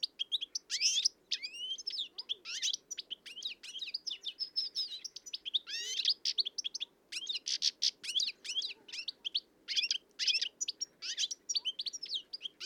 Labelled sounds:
European Goldfinch (Carduelis carduelis)